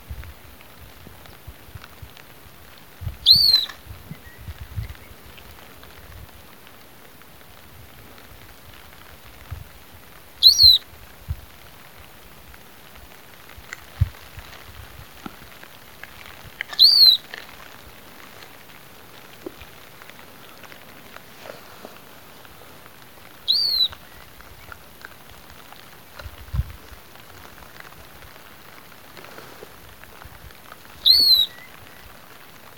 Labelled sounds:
Red-rumped Bush Tyrant (Cnemarchus erythropygius)
- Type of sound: song
- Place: Humedal Laguna de Los Tunjos, PNN Sumapaz, Colombia
- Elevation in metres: 3700
- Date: 2020-02-01 10:30
- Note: A bird calling from the fence post. Very rainy and overcast day